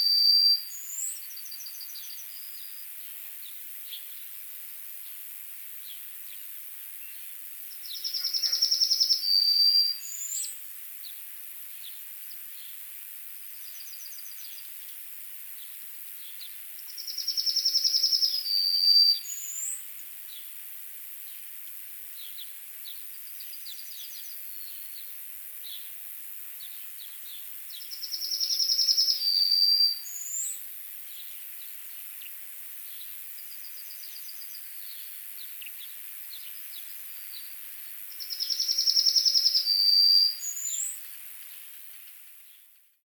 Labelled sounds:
Yellowhammer (Emberiza citrinella)
- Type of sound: song